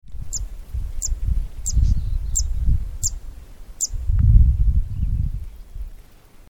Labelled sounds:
Zitting Cisticola (Cisticola juncidis)
- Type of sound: song
- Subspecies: uropygialis
- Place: Réserve de la Rusizi, Burundi
- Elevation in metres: 770
- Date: 2011-01-30 11:00
- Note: final notes of flight song